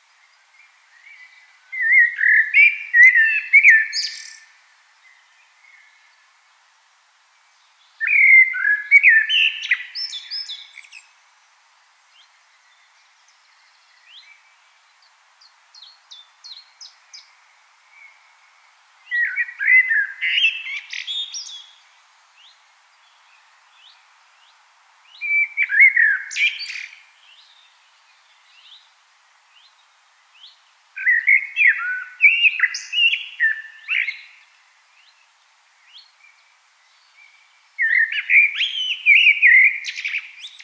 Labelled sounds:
Common Blackbird (Turdus merula)
- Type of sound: song